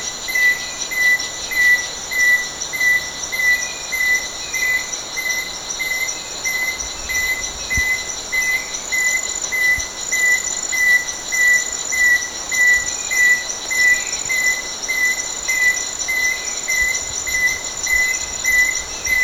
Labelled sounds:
Black-crowned Antpitta (Pittasoma michleri)
- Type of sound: song